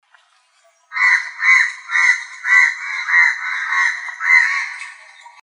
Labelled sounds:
House Crow (Corvus splendens)
- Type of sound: call
- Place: Pasir Ris Park, Singapore
- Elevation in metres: 10
- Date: 2017-12-30 00:00